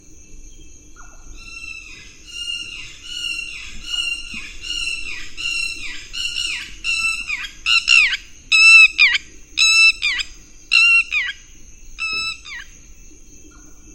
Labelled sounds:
Red-wattled Lapwing (Vanellus indicus)
- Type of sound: call
- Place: Khotigao, Uttara Kannada, Goa, India
- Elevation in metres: 110
- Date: 2009-03-09 10:15